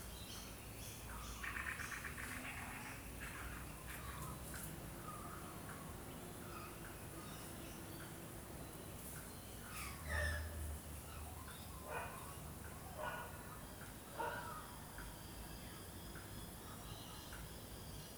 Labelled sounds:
Noisy Miner (Manorina melanocephala)
- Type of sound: call